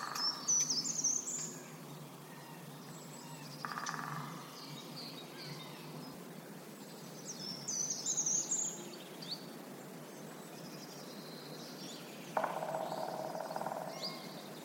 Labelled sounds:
Black Woodpecker (Dryocopus martius)